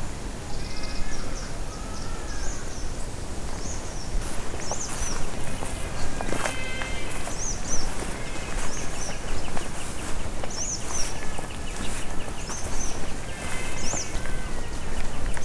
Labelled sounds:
Amani Sunbird (Hedydipna pallidigaster)
- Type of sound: call